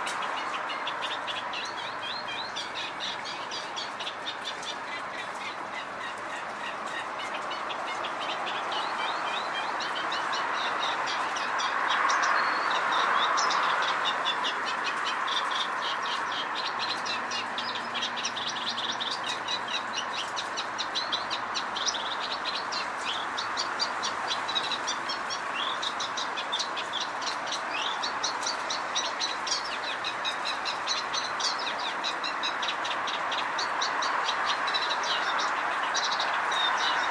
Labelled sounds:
Eurasian Reed Warbler (Acrocephalus scirpaceus)
- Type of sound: song